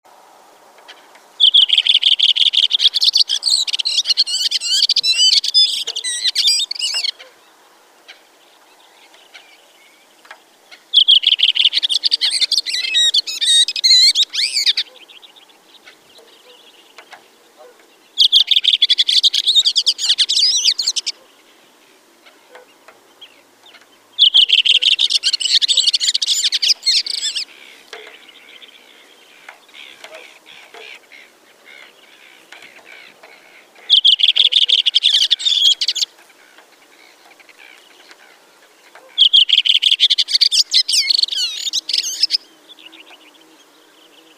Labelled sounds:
Redwing (Turdus iliacus)
- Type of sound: song
- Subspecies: coburni
- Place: Mývatn, Iceland
- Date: 2010-06-03 22:00